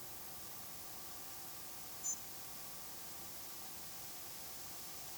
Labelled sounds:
Spotted Flycatcher (Muscicapa striata)
- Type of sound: nocturnal flight call
- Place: Amersfoort, Amersfoort, Utrecht, Netherlands
- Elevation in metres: 30
- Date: 2020-05-27 03:41
- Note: Edit: highpass 4k